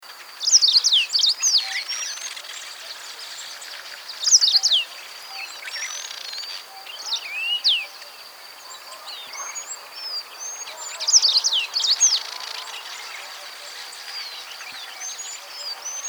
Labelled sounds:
Reichenow's Seedeater (Crithagra reichenowi)
- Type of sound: song
- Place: PDs Patch, W of Arusha, Arusha Region, Tanzania
- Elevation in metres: 1400
- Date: 2017-11-14 08:17